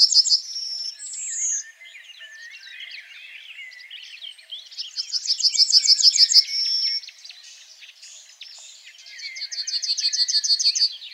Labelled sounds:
Yellowhammer (Emberiza citrinella)
- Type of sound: song